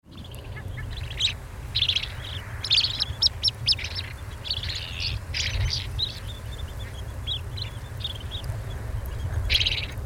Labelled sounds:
Aleutian Tern (Onychoprion aleuticus)
- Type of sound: alarm call, flight call
- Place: Beringovsky Coast, Anadyrsky District, Chukotskiy, Russian Federation
- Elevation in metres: 20
- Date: 2019-06-25 21:30
- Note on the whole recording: Breeding colony surrounding an Arctic Tern colony on a lyme grass covered sand reef at an estuary - aggressive calls (like a little whining horse) and sharp "twit twit" calls caused by my presence and a Vega Gull over the colony. Later more peaceful calls using normal short whistling "House Sparrow" calling when the colony is calming down and the birds go to their nests. Strong wind and ocean noise. It is not a small tern as the books claim but seems even larger and more clidonias-like compared to Arctic when hovering above you